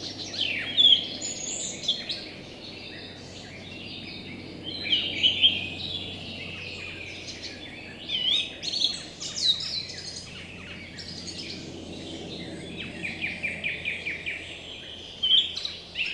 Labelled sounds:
Icterine Warbler (Hippolais icterina)